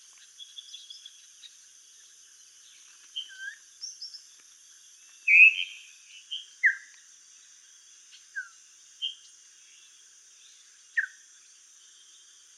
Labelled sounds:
Black-striped Sparrow (Arremonops conirostris)
- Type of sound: song